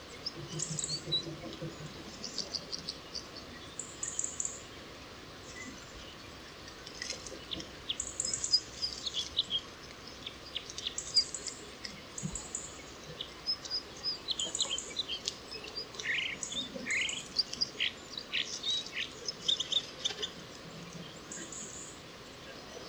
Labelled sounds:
Red Crossbill (Loxia curvirostra)
- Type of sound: song